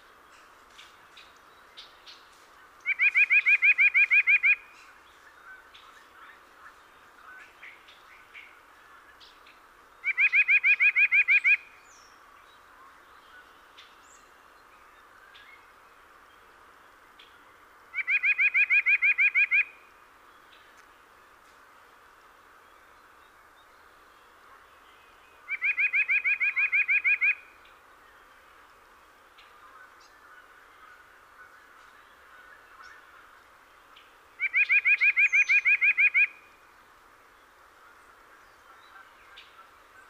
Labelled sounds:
White-breasted Nuthatch (Sitta carolinensis)
- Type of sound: song